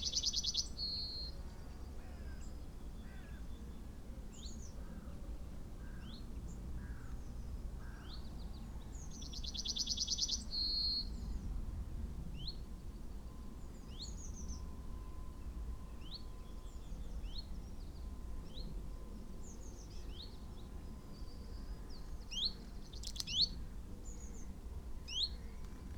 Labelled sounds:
Common Chiffchaff (Phylloscopus collybita)